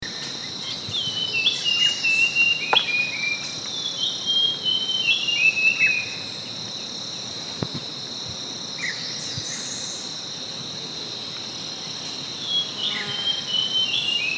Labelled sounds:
Streak-breasted Fantail (Rhipidura dedemi)
- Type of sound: call, song
- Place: Seram: Trans Seram Highway, top of pass, Indonesia
- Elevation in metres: 1200
- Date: 2012-08-25 08:50